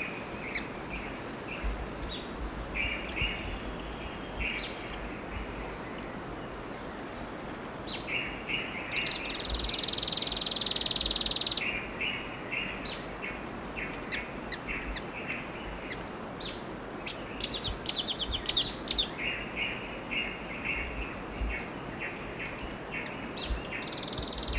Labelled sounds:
Streak-capped Antwren (Terenura maculata)
- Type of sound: song